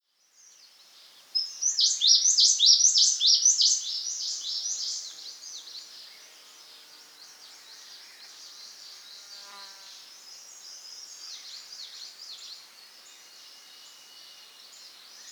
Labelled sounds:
Blyth's Leaf Warbler (Phylloscopus reguloides)
- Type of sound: song
- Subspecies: ticehursti
- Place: Doi Inthanon National Park, Summit, Thailand
- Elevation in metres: 2500
- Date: 2021-03-26 07:03